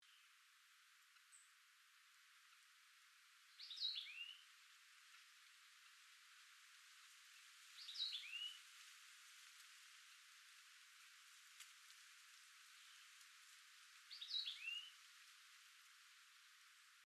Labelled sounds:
Cuban Vireo (Vireo gundlachii)
- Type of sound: song
- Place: Cayo Coco, Ciego de Avila, Cuba
- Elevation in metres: 10
- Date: 2014-12-24 15:40
- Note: Recorded at Cuevo de Jabal, Cayo Coco, in forest. Bird low to ground and in undergrowth, hopping around. Two Cuban Vireos seen at the this site, but singing bird was not seen; recording identified by listening to other xeno-canto recordings. Recording filtered to remove very low and high frequency sounds, mostly wind and sea